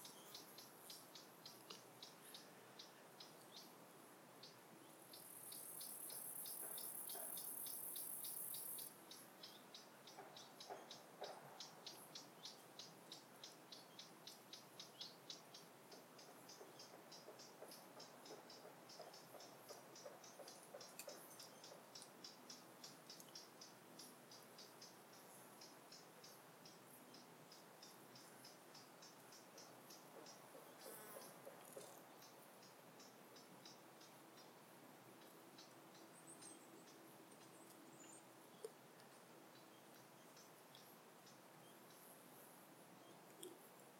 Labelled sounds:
Eurasian Blackcap (Sylvia atricapilla)